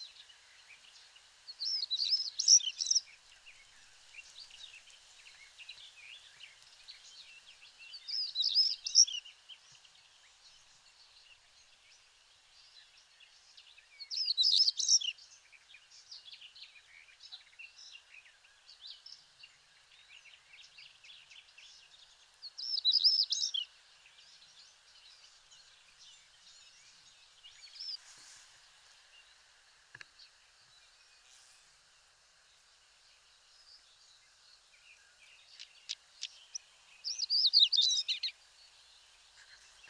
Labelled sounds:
European Stonechat (Saxicola rubicola)
- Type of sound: song